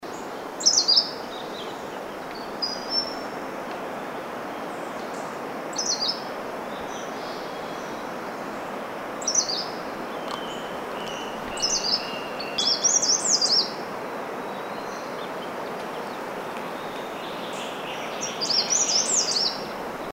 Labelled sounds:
Grey-hooded Warbler (Phylloscopus xanthoschistos)
- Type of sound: song
- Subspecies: jerdoni
- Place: Tingtibi, Zhemgang, Bhutan
- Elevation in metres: 550
- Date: 2012-11-12 11:00